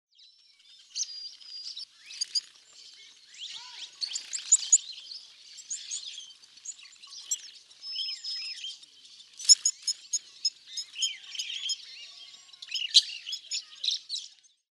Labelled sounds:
Blue-capped Cordon-bleu (Uraeginthus cyanocephalus)
- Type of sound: song
- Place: Tarangire entrance road, Manyara, Tanzania
- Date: 2019-10-29 07:45